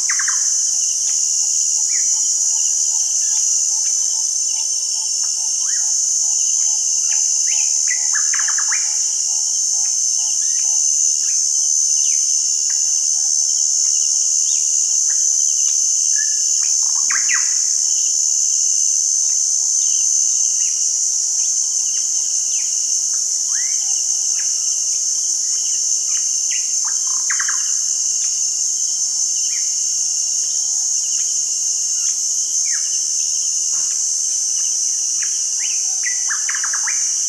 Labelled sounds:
Eastern Nicator (Nicator gularis)
- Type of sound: song